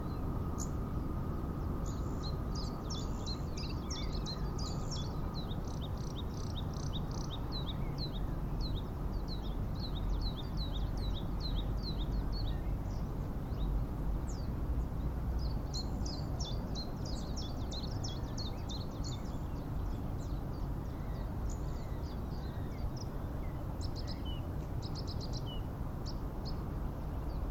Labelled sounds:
Bluethroat (Luscinia svecica)
- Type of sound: song
- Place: Peine (near Ilsede), Niedersachsen, Germany
- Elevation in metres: 60
- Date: 2021-04-14 07:17
- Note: Variation of song. Audio not modified